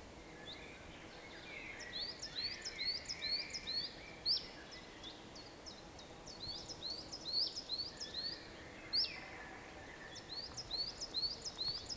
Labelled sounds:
Common Chiffchaff (Phylloscopus collybita)